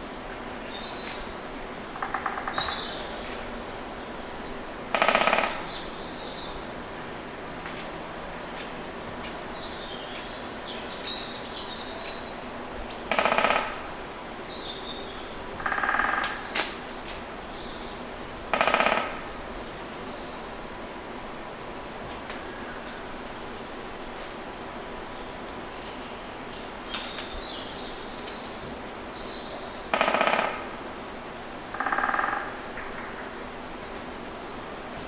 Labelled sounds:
Great Spotted Woodpecker (Dendrocopos major)
- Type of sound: drumming